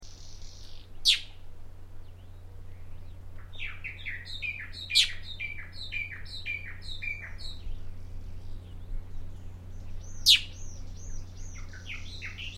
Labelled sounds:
Bahama Mockingbird (Mimus gundlachii)
- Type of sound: call
- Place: Andros, Bahamas
- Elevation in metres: 0
- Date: 2010-04-25